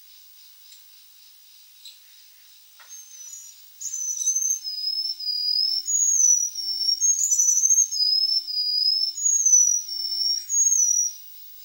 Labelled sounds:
Rufous-browed Flycatcher (Anthipes solitaris)
- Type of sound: song